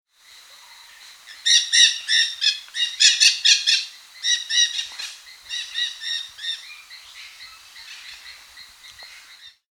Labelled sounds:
Dusky-headed Parakeet (Aratinga weddellii)